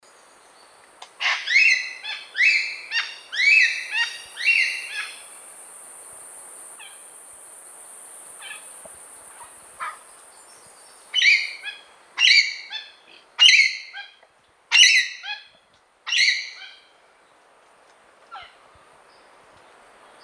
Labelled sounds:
Greater Vasa Parrot (Coracopsis vasa)
- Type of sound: call
- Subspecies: vasa
- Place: Masoala National Park, Madagascar
- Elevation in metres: 20
- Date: 2012-10-27